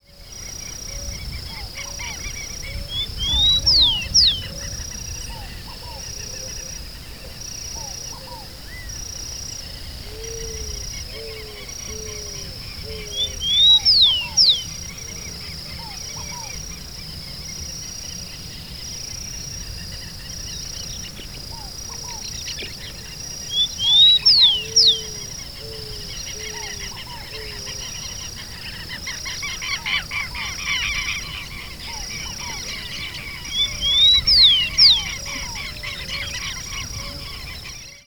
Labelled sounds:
Rufous-collared Sparrow (Zonotrichia capensis)
- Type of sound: song
- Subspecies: subtorquata
- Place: Estrada do Sobradão, Rio Claro, São Paulo, Brazil
- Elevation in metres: 550
- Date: 2019-09-29 08:30